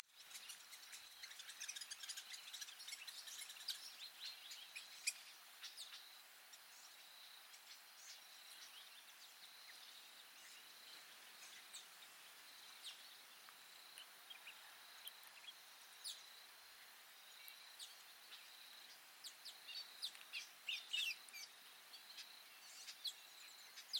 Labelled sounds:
Orange Weaver (Ploceus aurantius)
- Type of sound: call
- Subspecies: aurantius
- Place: Libassa Ecolodge, Margibi, Liberia
- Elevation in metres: 5
- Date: 2015-06-14 07:30
- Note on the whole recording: Calls by small flock flying over and feeding in trees along beach